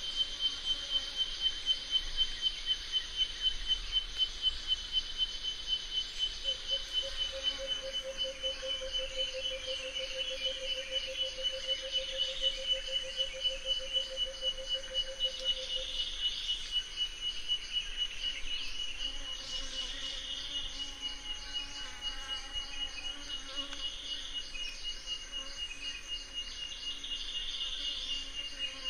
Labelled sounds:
Olive-green Camaroptera (Camaroptera chloronota)